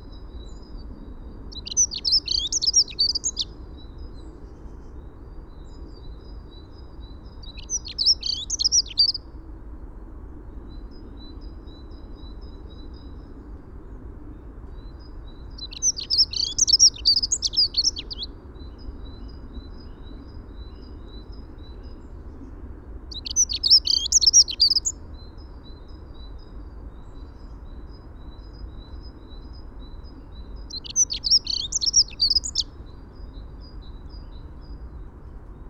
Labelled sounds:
Dunnock (Prunella modularis)